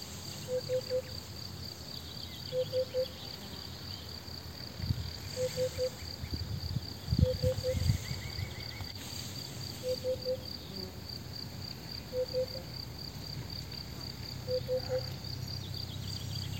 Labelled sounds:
Eurasian Hoopoe (Upupa epops)
- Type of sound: song